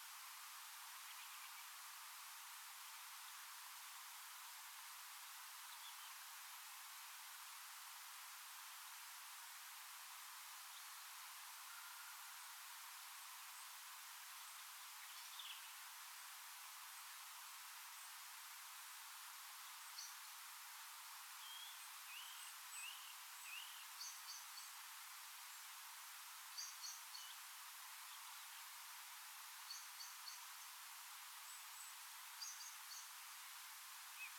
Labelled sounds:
Common Blackbird (Turdus merula)